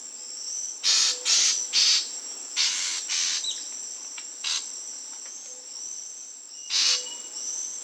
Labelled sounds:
Bay Wren (Cantorchilus nigricapillus)
- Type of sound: alarm call
- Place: Humedal de Yalare, south of San Lorenzo, Esmeraldas, Ecuador
- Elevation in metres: 30
- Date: 2001-04-07 00:00